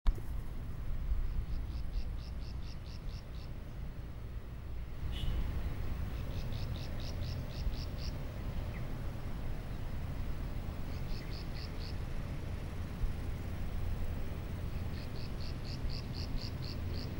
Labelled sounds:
Plain Prinia (Prinia inornata)
- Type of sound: alarm call
- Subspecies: blythi
- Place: Ngurah Rai airport swamp, Kuta, Kabupaten Badung, Bali, Indonesia
- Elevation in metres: 0
- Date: 2016-10-13 08:30
- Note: In the airport swamp ; quite numerous and probably breeding ; pics available ; presence of plain prinia is undoubtful in south Bali (several records and pics on Ebird) although not yet officially listed there (but officially in neighbour island Java). Subspecies blythi largely probable (Java)